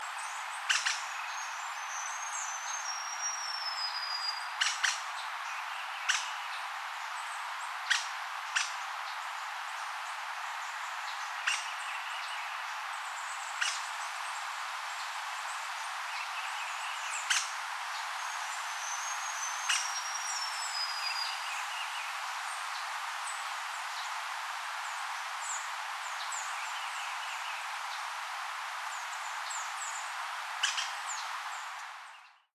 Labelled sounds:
Saffron Toucanet (Pteroglossus bailloni)
- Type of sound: call
- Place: Serra dos Órgãos National Park - RJ, Brazil
- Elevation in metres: 1400
- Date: 2015-09-15 13:30